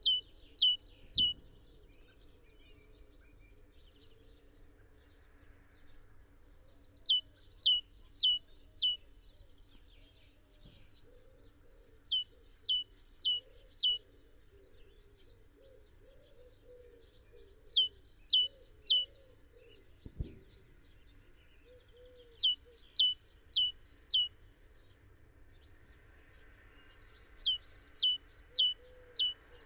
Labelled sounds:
Great Tit (Parus major)
- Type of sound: song